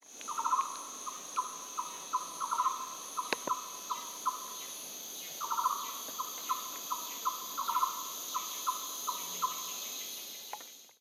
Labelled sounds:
Yellow-crowned Barbet (Psilopogon henricii)
- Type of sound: song
- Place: Seribu Riam, Murung Raya, Central Kalimantan, Indonesia
- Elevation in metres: 850
- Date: 2014-02-12 16:00